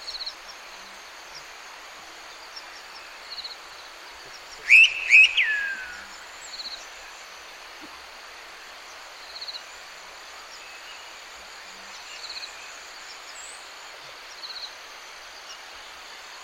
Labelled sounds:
Piping Crow (Corvus typicus)